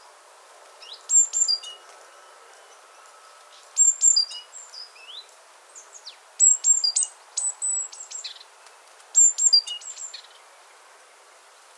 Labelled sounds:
Great Tit (Parus major)